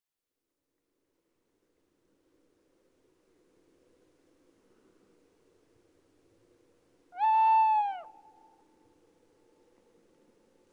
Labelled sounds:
Tawny Owl (Strix aluco)
- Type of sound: song
- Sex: male
- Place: Kashult, Rosendala, Karlsborg, Västra Götaland, Sweden
- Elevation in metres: 130
- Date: 2015-03-21 21:09